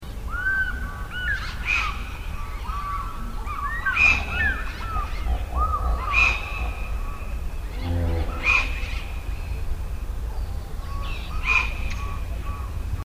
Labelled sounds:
African Fish Eagle (Haliaeetus vocifer)
- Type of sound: Call
- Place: Zambia South Luangwa National Park Wamilombe, Zambia
- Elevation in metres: 520
- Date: 2007-07-13 07:00